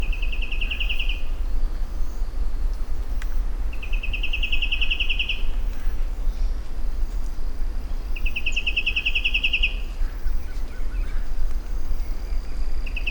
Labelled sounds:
Trilling Gnatwren (Ramphocaenus melanurus)
- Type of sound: song
- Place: Macarani, Bahia, Brazil
- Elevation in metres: 320
- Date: 2016-09-21 16:00